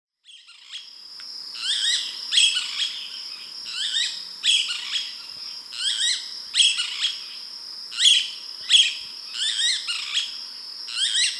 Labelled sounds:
Boat-billed Flycatcher (Megarynchus pitangua)
- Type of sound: song
- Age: adult
- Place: RPPN Serra Bonita, Camacan, Bahia., Brazil
- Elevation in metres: 850
- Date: 2017-04-20 05:00